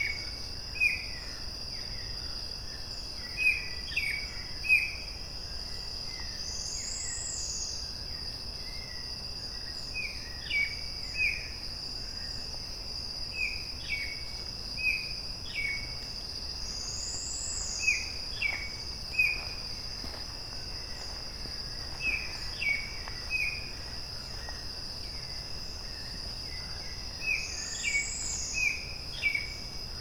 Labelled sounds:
Red-crowned Ant Tanager (Habia rubica)
- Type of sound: song
- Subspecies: rubica
- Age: adult
- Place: Parque Nacional Iguazu: Sendero Macuco, Argentina
- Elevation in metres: 190
- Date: 2022-12-06 07:27
- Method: in the hand
- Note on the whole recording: Individual singing for 15 minutes in the trees in different positions (from 2 to 10 meters high). Individuo cantando durante 15 minutos en los arboles en distintas posiciones (desde 2 a 10 metros de altura)